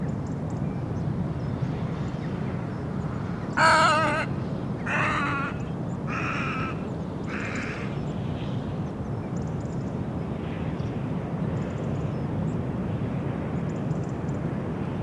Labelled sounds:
Little Egret (Egretta garzetta)
- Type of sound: flight call
- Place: Derrynafinnia, County Cork, Ireland
- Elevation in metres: 0
- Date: 2022-10-19 07:30